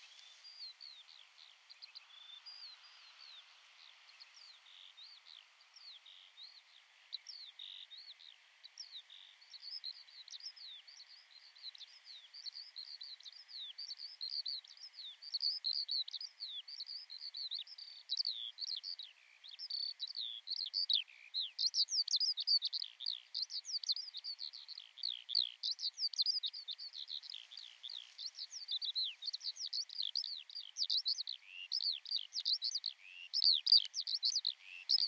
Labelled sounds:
Eurasian Skylark (Alauda arvensis)
- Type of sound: song